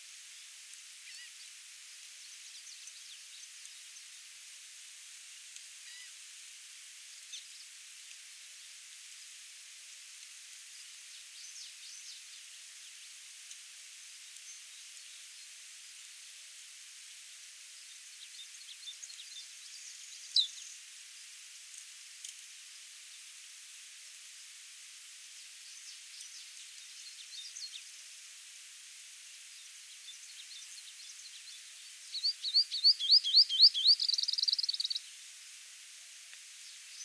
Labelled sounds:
Cinnamon-rumped Seedeater (Sporophila torqueola)
- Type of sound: song